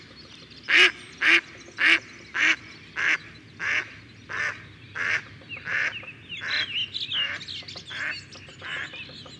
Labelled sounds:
Mallard (Anas platyrhynchos)
- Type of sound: call
- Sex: male
- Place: Penderi, Valles pagasts, Latvia
- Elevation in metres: 40
- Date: 2005-04-15 19:45
- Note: Presumably male. No details of the observation were preserved